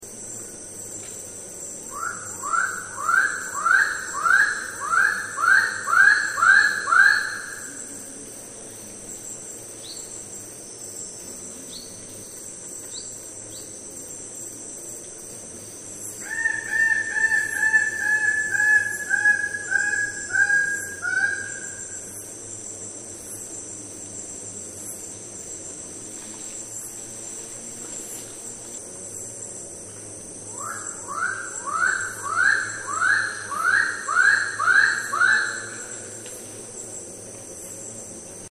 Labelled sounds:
Lesser Bird-of-paradise (Paradisaea minor)
- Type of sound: call
- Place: Nimbokrang, Papua, New Guinea, Indonesia
- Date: 2009-07-13